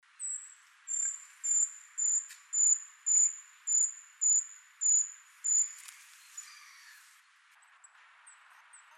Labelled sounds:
Eurasian Treecreeper (Certhia familiaris)
- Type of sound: call
- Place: Castricum, Castricum, Noord-Holland, Netherlands
- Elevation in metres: 0
- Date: 2016-01-02 15:50